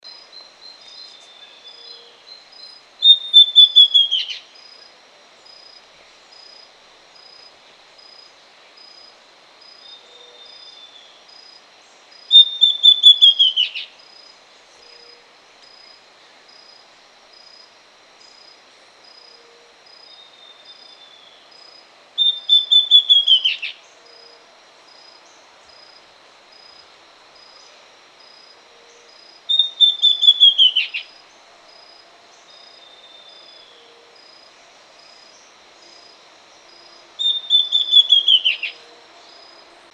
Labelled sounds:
Southern Chestnut-tailed Antbird (Sciaphylax hemimelaena)
- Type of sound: song
- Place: Avispas, cerca de Villa Tunari, Chapare, Departamento de Cochabamba, Bolivia
- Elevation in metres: 380
- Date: 2000-02-19 06:30